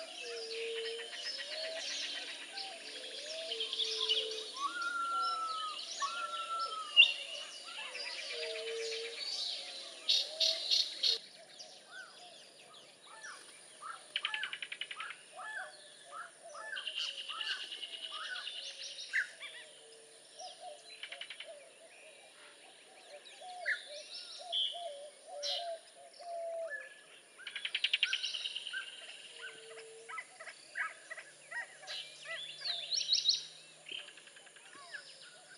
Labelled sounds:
Elegant Quail (Callipepla douglasii)
- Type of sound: call, song
- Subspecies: bensoni
- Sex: male, uncertain
- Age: adult
- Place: Tesia, Rio Mayo, Sonora, Mexico
- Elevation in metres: 50
- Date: 2019-07-20 08:02
- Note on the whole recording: excited vocalizations, perhaps from two birds; excited calls after 0:42 are not ones I know as the quail, but seem extensions of shorter calls given earlier??; interval shortened at 0:50 for more excited series; interval shortened again at 1:24, with an excited call, then a long series of advertising calls, with another excited series after 6:37 at the end, countersinging to one behind me